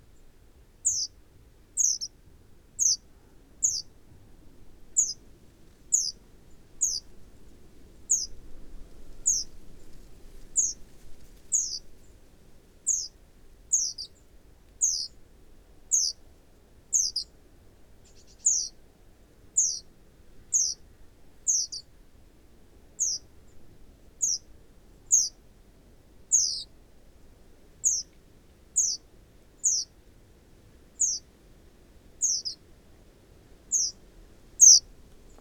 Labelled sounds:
Great Tit (Parus major)
- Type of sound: call